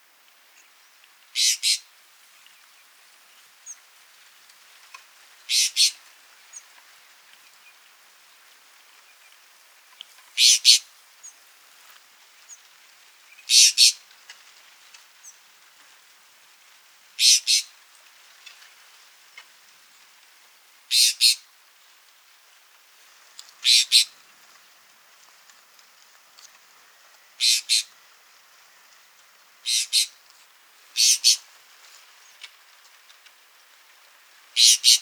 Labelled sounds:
Yellow-billed Shrike (Corvinella corvina)
- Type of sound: alarm call